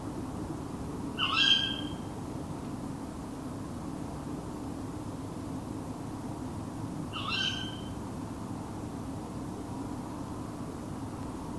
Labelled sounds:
Tawny Owl (Strix aluco)
- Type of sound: call
- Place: Onnaing, Nord, Hauts-de-France, France
- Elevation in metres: 30
- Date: 2019-09-11 01:00